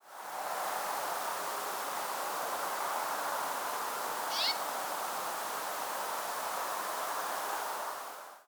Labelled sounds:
Brambling (Fringilla montifringilla)
- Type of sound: nocturnal flight call
- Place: Tartu, Tartu City, Tartu maakond, Estonia
- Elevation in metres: 70
- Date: 2022-10-09 01:00